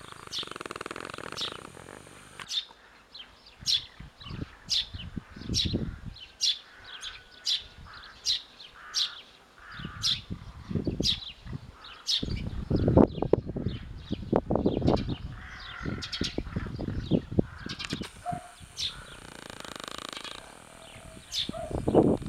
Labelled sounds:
Eurasian Tree Sparrow (Passer montanus)
- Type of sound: song